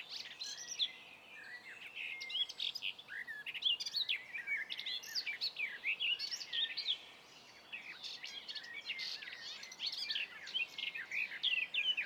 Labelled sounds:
Garden Warbler (Sylvia borin)
- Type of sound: song